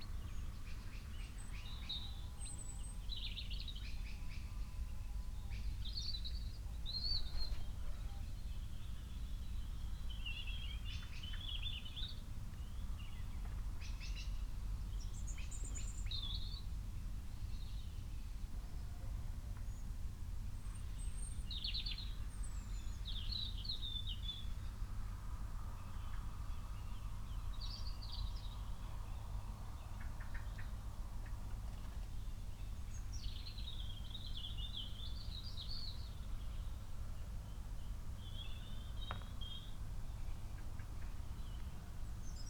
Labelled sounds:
European Robin (Erithacus rubecula)
- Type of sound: song